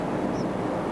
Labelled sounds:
European Pied Flycatcher (Ficedula hypoleuca)
- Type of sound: nocturnal flight call
- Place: Plaça Vila VNG - Catalunya, Spain
- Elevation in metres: 20
- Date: 2022-08-21 03:40